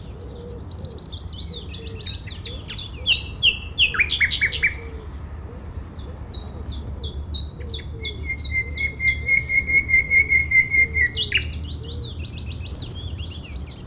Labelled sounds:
Common Nightingale (Luscinia megarhynchos)
- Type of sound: song